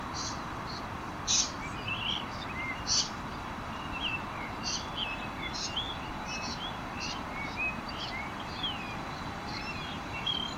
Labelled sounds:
Common Snipe (Gallinago gallinago)
- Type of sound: flight call
- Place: Estuário do Âncora, Caminha, Viana do Castelo, Portugal
- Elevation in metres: 0
- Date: 2024-01-25 17:45